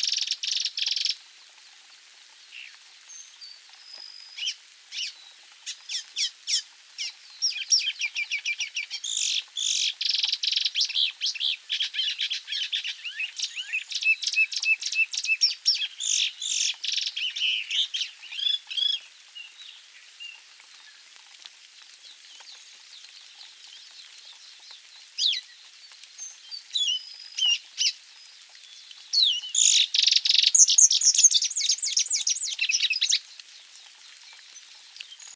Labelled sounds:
Plumbeous Seedeater (Sporophila plumbea)